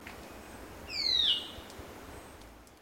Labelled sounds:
Crimson-hooded Manakin (Pipra aureola)
- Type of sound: call
- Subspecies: aureola
- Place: Sentier Rorota, Remire-Montjoly, Cayenne, French Guiana
- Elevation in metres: 100
- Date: 2017-08-28 11:30